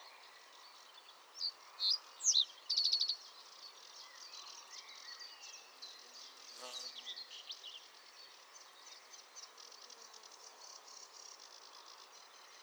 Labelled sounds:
Common Reed Bunting (Emberiza schoeniclus)
- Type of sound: song
- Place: Arrondissement de Bernay (near Saint-Sulpice-de-Grimbouville), Eure, Normandy, France
- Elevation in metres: 0
- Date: 2022-05-16 15:55